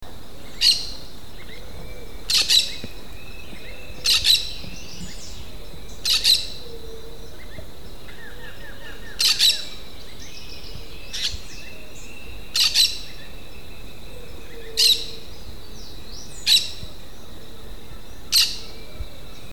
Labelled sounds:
Plain Parakeet (Brotogeris tirica)
- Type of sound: call
- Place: Fazenda Colorado, Londrina - PR, Brazil
- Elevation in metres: 600
- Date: 2010-08-26 8:58
- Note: Single bird perched